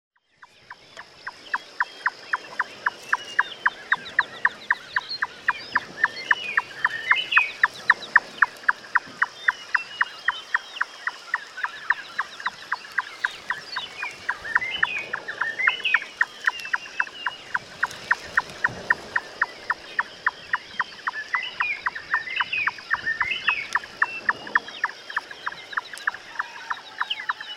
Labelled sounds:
Swamp Nightjar (Caprimulgus natalensis)
- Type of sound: song
- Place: Kawambwa area, Luapula province, Zambia
- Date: 2016-09-17 05:15